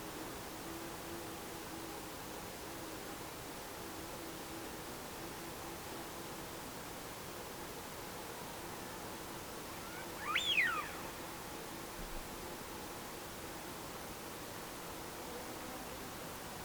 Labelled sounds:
Eurasian Wigeon (Mareca penelope)
- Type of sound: song